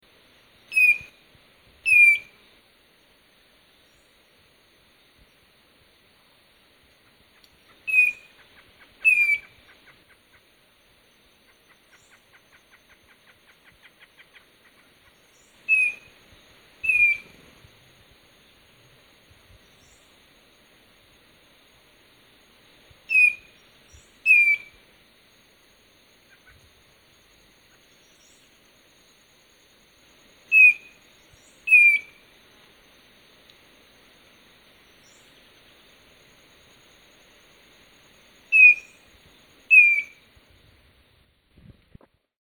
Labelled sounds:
Chestnut-backed Antbird (Poliocrania exsul)
- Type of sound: song
- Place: Bocana de Puriscal, San José, Costa Rica
- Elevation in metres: 650
- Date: 2021-09-17 09:30